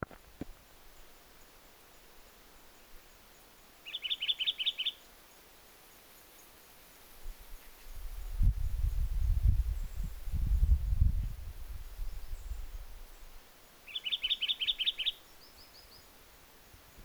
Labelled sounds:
White-browed Nuthatch (Sitta victoriae)
- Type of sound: song
- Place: Mount Victoria, Chin State, Myanmar
- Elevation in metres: 3100
- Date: 2017-01-31 06:30